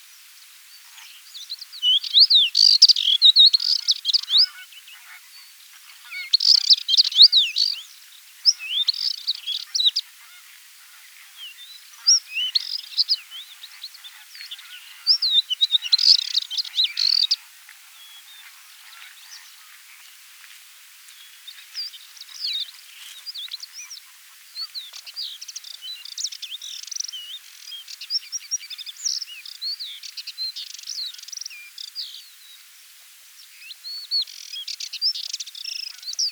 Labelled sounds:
Spectacled Warbler (Curruca conspicillata)
- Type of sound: song
- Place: Saintes-Maries-de-la-Mer, Bouches-du-Rhône, Provence-Alpes-Côte d'Azur, France
- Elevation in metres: 0
- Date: 2017-05-26 20:00